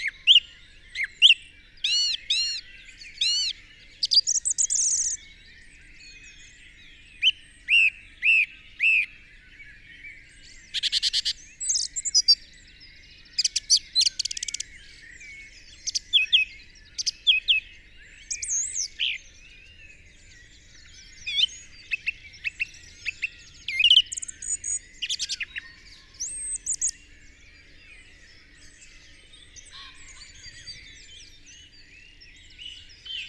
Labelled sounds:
Song Thrush (Turdus philomelos)
- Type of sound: song